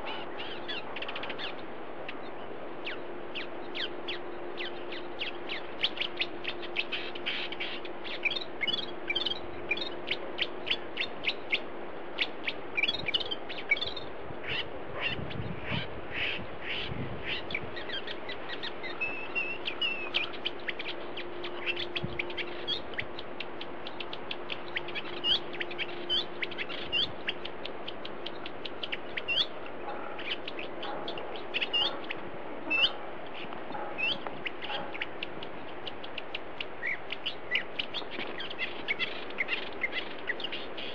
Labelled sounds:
Paddyfield Warbler (Acrocephalus agricola)
- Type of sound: song